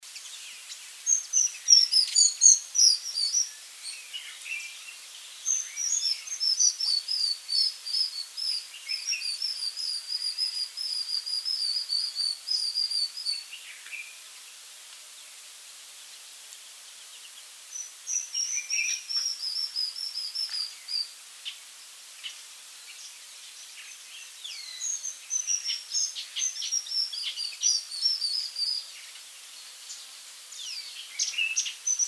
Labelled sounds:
Rufous Chatterer (Argya rubiginosa)
- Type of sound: call
- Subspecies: rubiginosa
- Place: near Baringo Lake, Kenya
- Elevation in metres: 1000
- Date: 2018-11-20 10:35